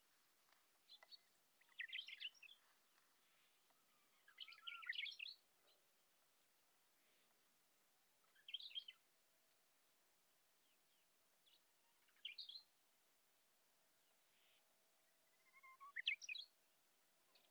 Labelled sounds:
Manchurian Bush Warbler (Horornis canturians)
- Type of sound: song